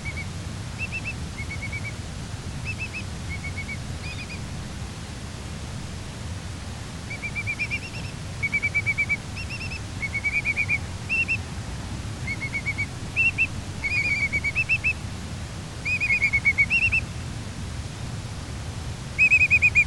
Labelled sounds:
Eurasian Whimbrel (Numenius phaeopus)
- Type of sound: nocturnal flight call